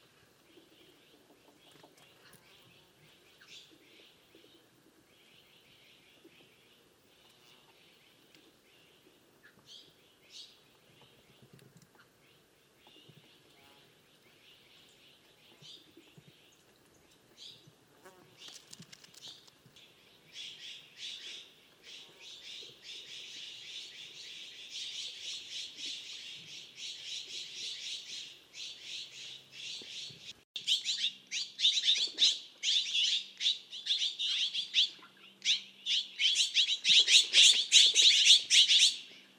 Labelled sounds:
Mexican Jay (Aphelocoma wollweberi)
- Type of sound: call